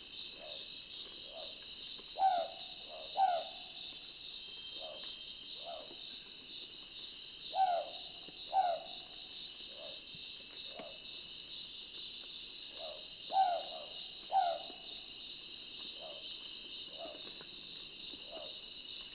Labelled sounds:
Papuan Boobook (Ninox theomacha)
- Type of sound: song